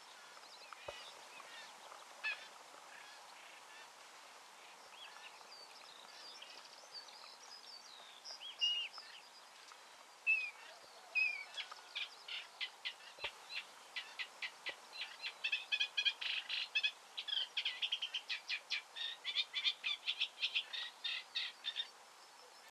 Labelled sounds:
Eurasian Reed Warbler (Acrocephalus scirpaceus)
- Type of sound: song